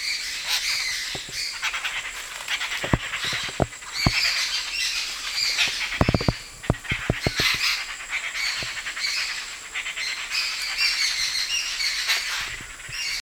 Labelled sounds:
Jungle Babbler (Argya striata)
- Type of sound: call